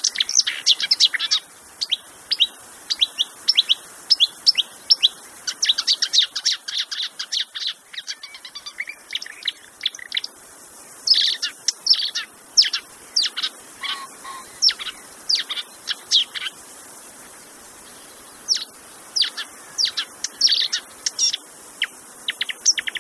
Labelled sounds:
Marsh Warbler (Acrocephalus palustris)
- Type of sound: song